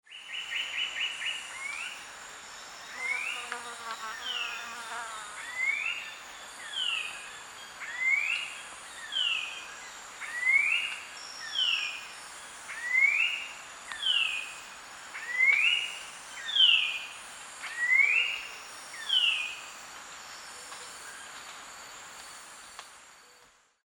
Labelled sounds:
Grey-headed Cuckooshrike (Edolisoma schisticeps)
- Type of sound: song
- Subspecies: reichenowi
- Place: Frieda River Plains, East Sepik Province, Papua New Guinea
- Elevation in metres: 50
- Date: 2010-06-10 14:30
- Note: A common song in this part of the upper Sepik basin